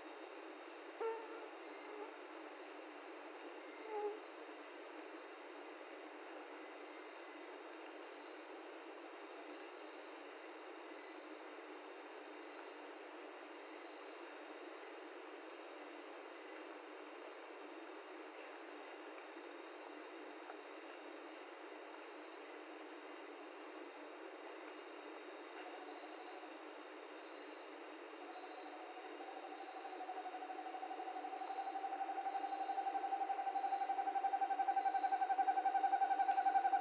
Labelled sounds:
Black-capped Screech Owl (Megascops atricapilla)
- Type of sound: song